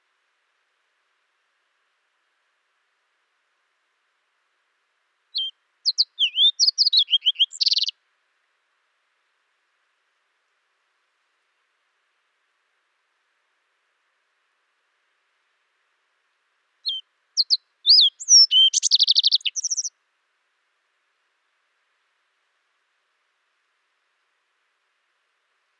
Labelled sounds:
Slate-colored Fox Sparrow (Passerella schistacea)
- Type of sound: song